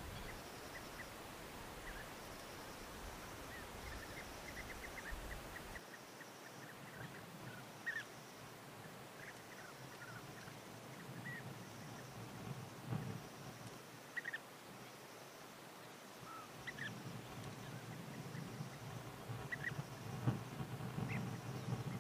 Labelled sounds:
European Bee-eater (Merops apiaster)